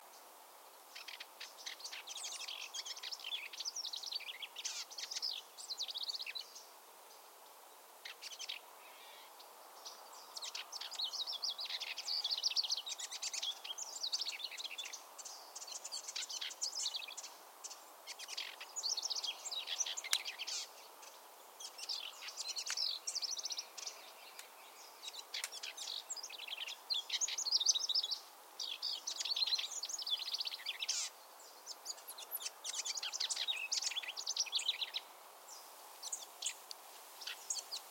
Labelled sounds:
House Wren (Troglodytes aedon)
- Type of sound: song
- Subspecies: parkmanii
- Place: Ahakhav Tribal Preserve, Parker, Arizona, United States
- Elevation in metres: 110
- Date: 2013-03-01 09:00
- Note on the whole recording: Bird in its winter range babbling song phrases from a dense patch of brush (arrowweed). A mixed flock in the vicinity included a few other House Wrens, which once or twice are audible in the background, calling